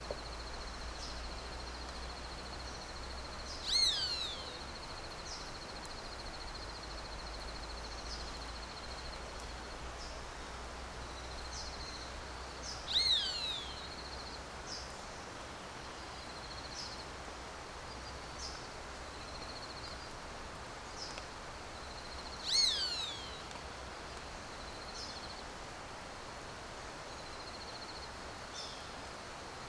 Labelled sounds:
Roadside Hawk (Rupornis magnirostris)
- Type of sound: song
- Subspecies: magnirostris
- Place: Bosques de Bavaria, Villavicencio, Meta, Colombia
- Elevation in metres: 650
- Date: 2015-07-12 06:30